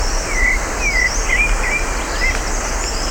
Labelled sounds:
Pale-breasted Thrush (Turdus leucomelas)
- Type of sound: song
- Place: Bolivar, Guasipati, Venezuela
- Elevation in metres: 180
- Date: 1994-07-09